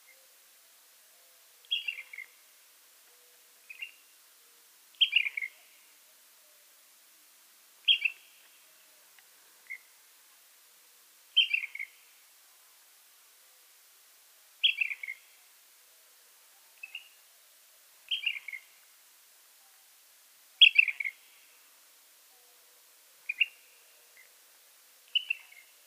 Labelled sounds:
Ash-throated Flycatcher (Myiarchus cinerascens)
- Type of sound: dawn song